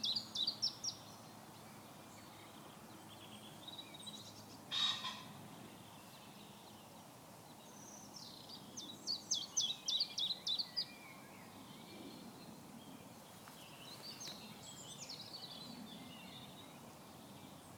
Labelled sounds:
Common Chiffchaff (Phylloscopus collybita)